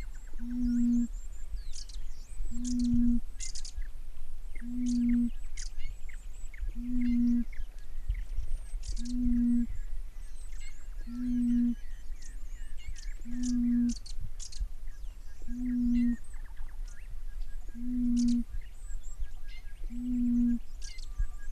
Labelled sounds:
Common Bronzewing (Phaps chalcoptera)
- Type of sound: song